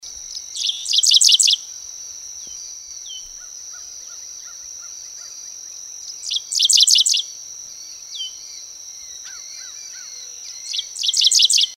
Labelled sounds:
Dickcissel (Spiza americana)
- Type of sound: song
- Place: United States Joachim Bible Refuge, Green County, Tennessee, United States
- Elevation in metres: 300
- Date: 2012-06-17